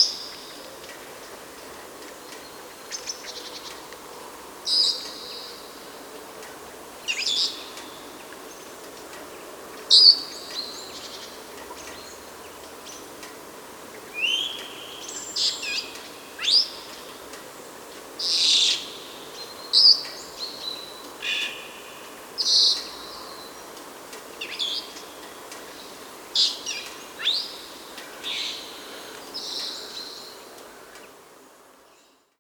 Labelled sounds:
Senegal Parrot (Poicephalus senegalus)
- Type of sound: call